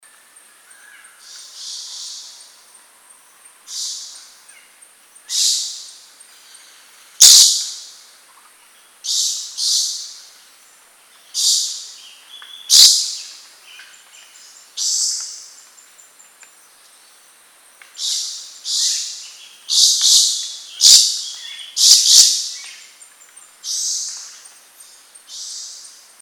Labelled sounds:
Cardinal Lory (Pseudeos cardinalis)
- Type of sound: flight call
- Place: near Hambere, Kolombangara, New Georgia Group, Western Province, Solomon Islands
- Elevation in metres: 10
- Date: 2015-09-08 10:36